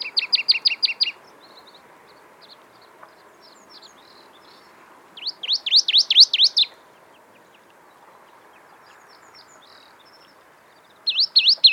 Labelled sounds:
Dusky Warbler (Phylloscopus fuscatus)
- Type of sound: song